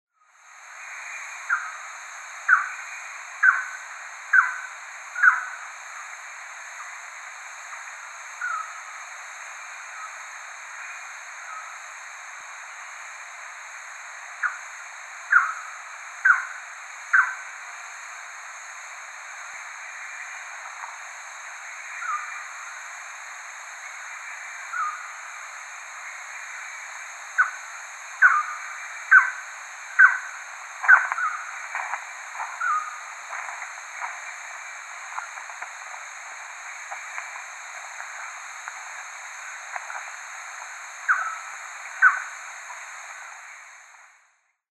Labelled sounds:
Malabar Trogon (Harpactes fasciatus)
- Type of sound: song
- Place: Kitulgala Kelani Forest reserve, Sri Lanka
- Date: 2016-03-22 9:30